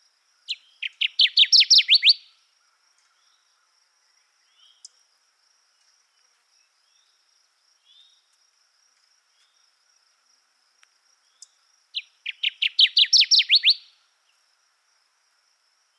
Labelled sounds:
Kirtland's Warbler (Setophaga kirtlandii)